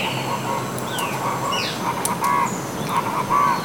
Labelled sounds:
Rufous-vented Chachalaca (Ortalis ruficauda)
- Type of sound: song
- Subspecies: ruficauda
- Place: Nunchía, Casanare, Colombia
- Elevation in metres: 420
- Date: 2012-02-18 07:45